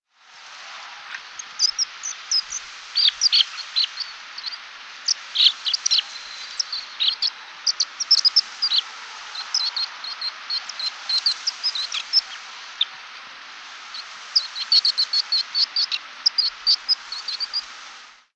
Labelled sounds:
White-rumped Sandpiper (Calidris fuscicollis)
- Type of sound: call
- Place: Moffett River Bottoms, OK, United States
- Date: 1998-04-24 07:00
- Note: ID certainty 100%. (Archiv. tape 72 side B track 41 seq. A)